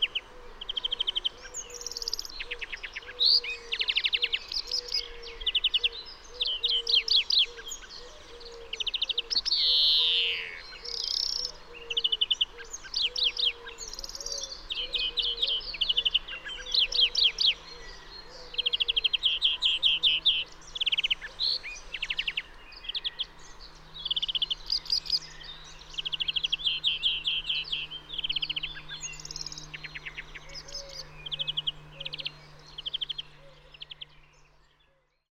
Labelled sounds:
European Greenfinch (Chloris chloris)
- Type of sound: song